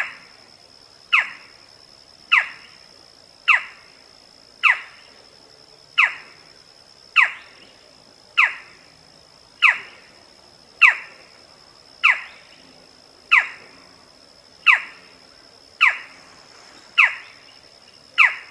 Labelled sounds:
Barred Forest Falcon (Micrastur ruficollis)